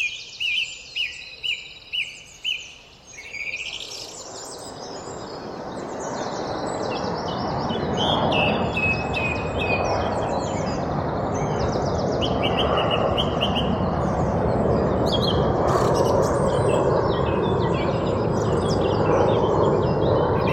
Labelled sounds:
Song Thrush (Turdus philomelos)
- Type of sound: song